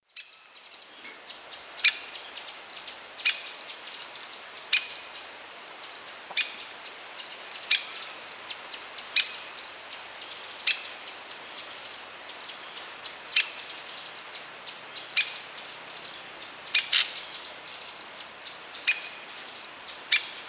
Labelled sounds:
Stripe-breasted Woodpecker (Dendrocopos atratus)
- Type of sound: call
- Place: Doi Chiang Dao, Den Ya Kat substation, Thailand
- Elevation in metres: 1500
- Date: 2014-12-19 17:30